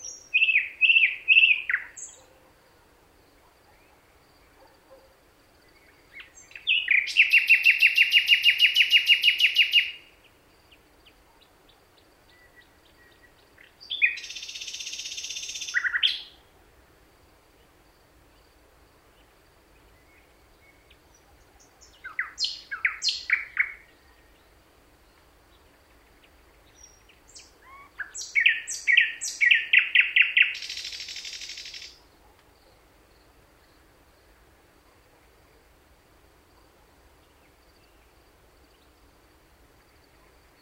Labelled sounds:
Common Nightingale (Luscinia megarhynchos)
- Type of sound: song